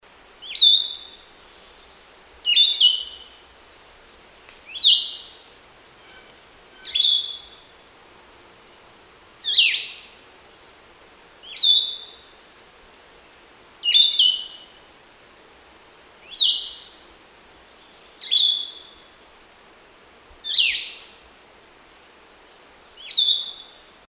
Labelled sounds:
Blue-headed Vireo (Vireo solitarius)
- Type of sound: song
- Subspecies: alticola
- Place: Schoolhouse Gap Trail, Great Smoky Mountains National Park, Tennessee, United States
- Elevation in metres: 500
- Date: 2012-06-13